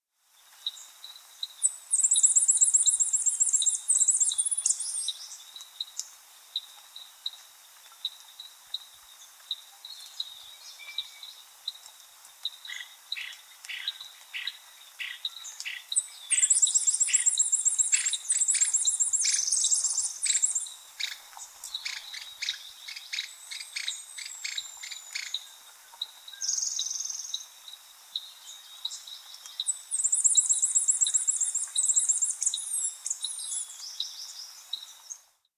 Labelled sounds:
Blue-capped Tanager (Sporathraupis cyanocephala)
- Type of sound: song
- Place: Abra Patricia road, San Martín, Peru
- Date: 2007-12-28 06:45
- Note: ID certainty 100%. (Archiv. tape 523 side A track 10 seq. B)